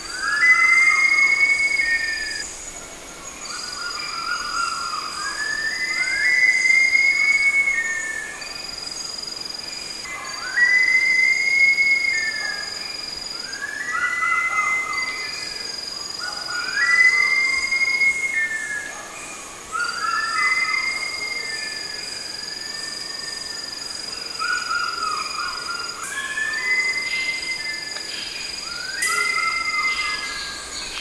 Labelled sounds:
Green-backed Kingfisher (Actenoides monachus)
- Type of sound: song
- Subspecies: monachus
- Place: Tangkoko Nature Reserve, Sulawesi, Indonesia
- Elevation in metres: 10
- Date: 2013-09-20 05:30